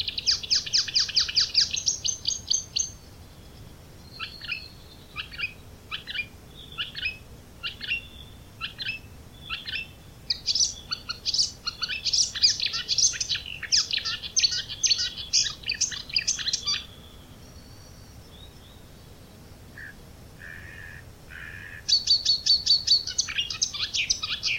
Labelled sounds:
Marsh Warbler (Acrocephalus palustris)
- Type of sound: song